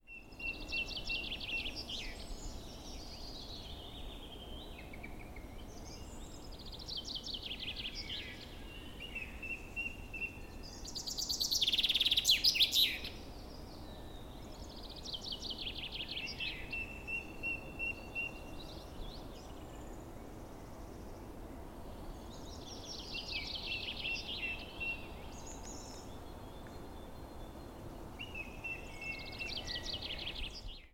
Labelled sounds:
Song Thrush (Turdus philomelos)
- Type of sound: song
- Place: Mustavuori, Helsinki, Uusimaa, Finland
- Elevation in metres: 20
- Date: 2018-05-13 07:00